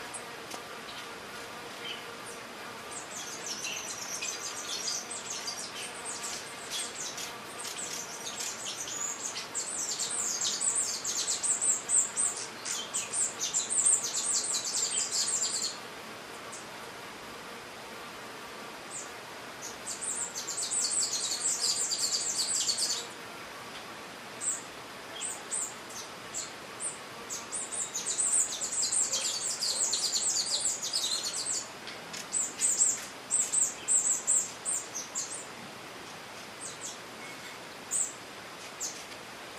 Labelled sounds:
Burnished-buff Tanager (Stilpnia cayana)
- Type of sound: song